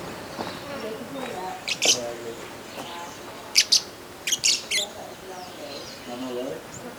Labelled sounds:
Yellow-collared Lovebird (Agapornis personatus)
- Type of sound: call
- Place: Lake Nakuru National Park, Nakuru County, Kenya
- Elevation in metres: 1800
- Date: 2023-06-12 06:30